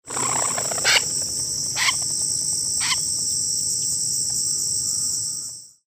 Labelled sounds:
Wilson's Snipe (Gallinago delicata)
- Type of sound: flight call
- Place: River Lakes Conservation Area near Viera, Brevard Co, Florida, United States
- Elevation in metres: 0
- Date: 2016-10-14 07:23
- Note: took flight as I walked by